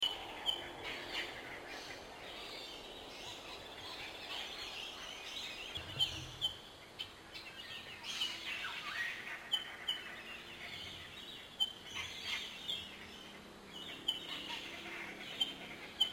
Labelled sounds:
Eastern Yellow Robin (Eopsaltria australis)
- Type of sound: call
- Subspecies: australis
- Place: Mudgeeraba, Queensland, Australia
- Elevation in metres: 10
- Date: 2014-12-24 07:45